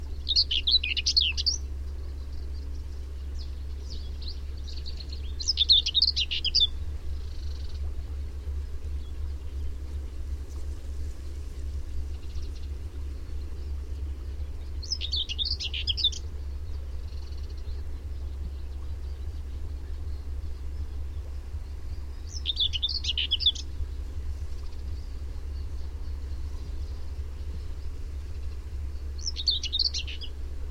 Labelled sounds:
Common Whitethroat (Curruca communis)
- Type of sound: song
- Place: Frossay, Loire-Atlantique, Pays de la Loire, France
- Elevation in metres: 0
- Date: 2017-06-04 08:30